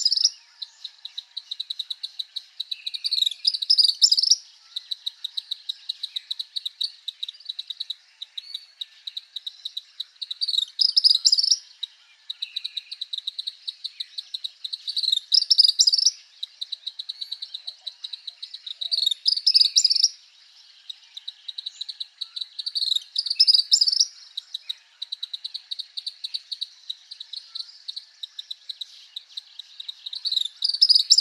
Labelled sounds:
Tropical Kingbird (Tyrannus melancholicus)
- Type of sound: dawn song